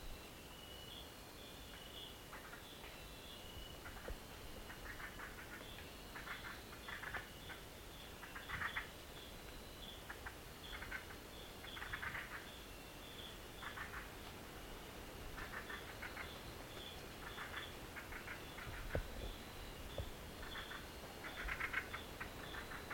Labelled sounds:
Chestnut-breasted Wren (Cyphorhinus thoracicus)
- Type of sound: song